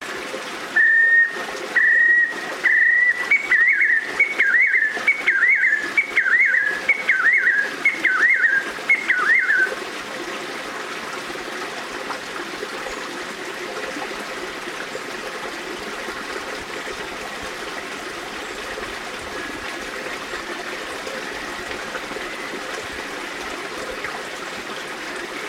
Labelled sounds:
Singing Quail (Dactylortyx thoracicus)
- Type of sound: call
- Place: Quetzal Camp, El Triunfo, Chiapas, Mexico
- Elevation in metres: 2000
- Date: 2015-01-25 09:00